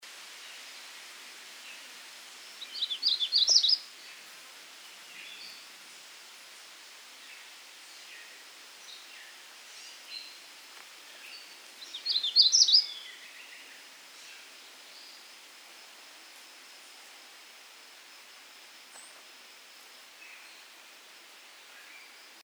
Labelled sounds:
Magnolia Warbler (Setophaga magnolia)
- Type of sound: song
- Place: Wildcat Mountain WMA, Morris Co, NJ, United States
- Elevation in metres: 280
- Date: 2012-05-12 10:05
- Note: Natural song from adult male perched about 3m up in small hickory near spruces around old homestead at edge of clearing in hardwood forest. Bird flew shortly after these songs